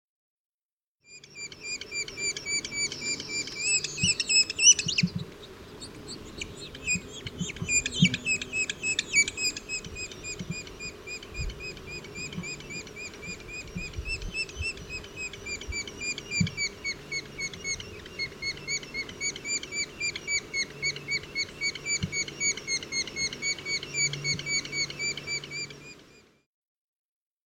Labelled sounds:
Red-breasted Sapsucker (Sphyrapicus ruber)
- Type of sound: begging call
- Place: Fraser-Fort George D (near Prince George), Fraser-Fort George, British Columbia, Canada
- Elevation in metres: 850
- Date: 2018-06-23 11:30
- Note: Observed a pair of Red-breasted Sapsucker going back and forth from a nest hole in a large aspen. These are the sounds of the young calling from the nest